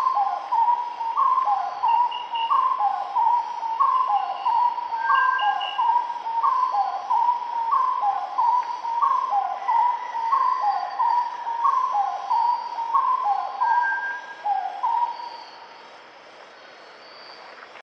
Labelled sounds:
Starred Wood Quail (Odontophorus stellatus)
- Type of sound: duet